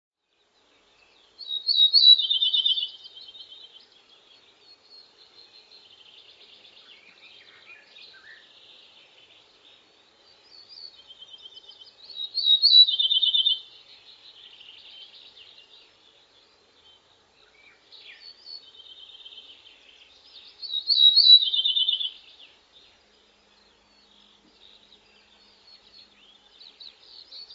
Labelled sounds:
Ortolan Bunting (Emberiza hortulana)
- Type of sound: song
- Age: adult
- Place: Gülpe, Brandenburg, Germany
- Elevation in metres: 25
- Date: 2008-05-12 09:00
- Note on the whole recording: Singing male alternating phrases with another one in background